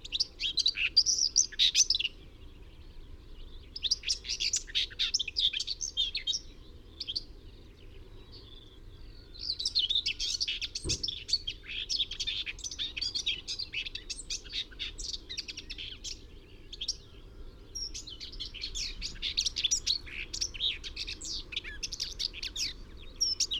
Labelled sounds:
Common Whitethroat (Curruca communis)
- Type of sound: song